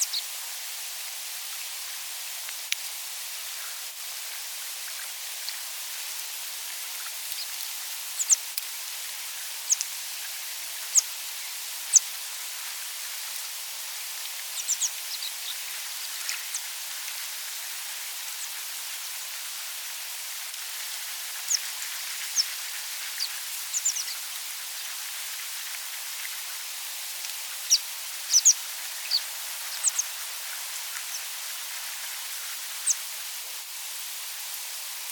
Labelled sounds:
Buff-bellied Pipit (Anthus rubescens)
- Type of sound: flight call